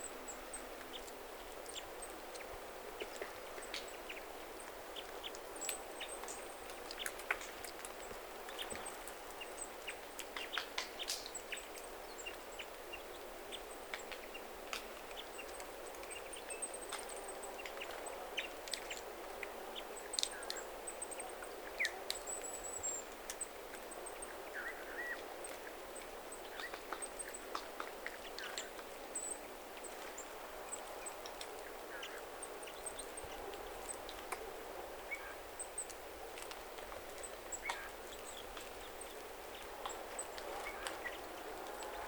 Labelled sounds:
Red Crossbill (Loxia curvirostra)